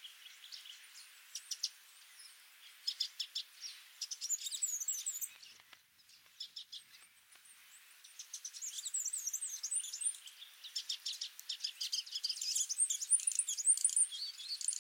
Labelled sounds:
Beautiful Sunbird (Cinnyris pulchellus)
- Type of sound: song